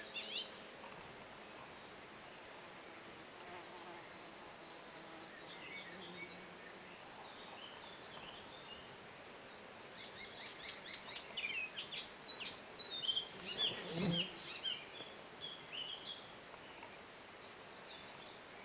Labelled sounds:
Icterine Warbler (Hippolais icterina)
- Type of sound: song